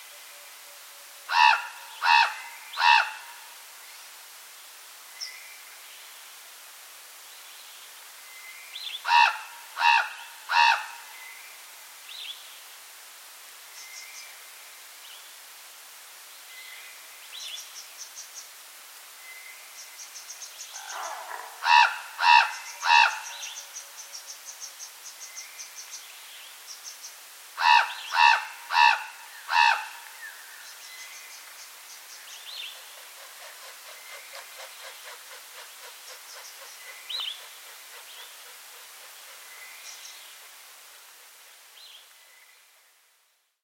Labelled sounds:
White-necked Raven (Corvus albicollis)
- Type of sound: call